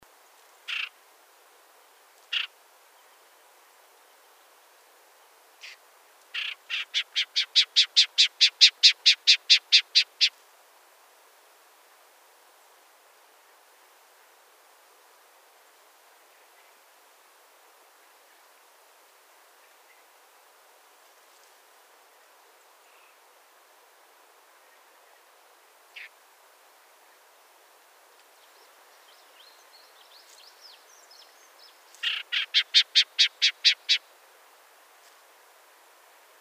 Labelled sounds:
Grass Wren (Cistothorus platensis)
- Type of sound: call
- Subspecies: graminicola
- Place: Bosque Unchog, Huanuco, Peru
- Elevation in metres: 3300
- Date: 2009-12-12 08:30